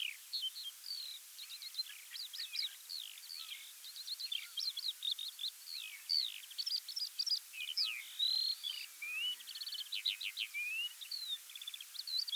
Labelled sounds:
Eurasian Skylark (Alauda arvensis)
- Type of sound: song